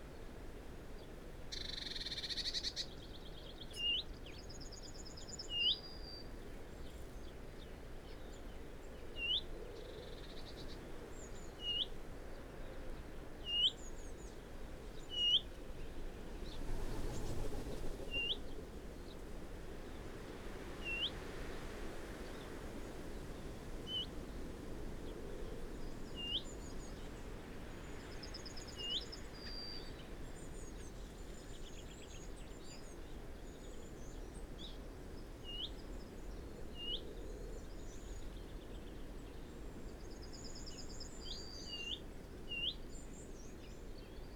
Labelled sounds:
Willow Warbler (Phylloscopus trochilus)
- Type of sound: call